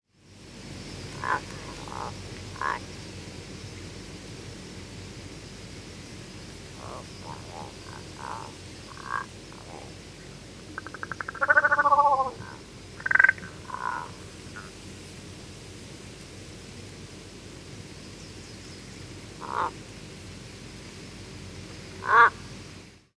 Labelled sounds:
Torresian Crow (Corvus orru)
- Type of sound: call
- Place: Kilcummin, Isaac Regional, Queensland, Australia
- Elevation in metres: 300
- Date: 2022-01-29 14:30
- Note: Soft croaks and gargling calls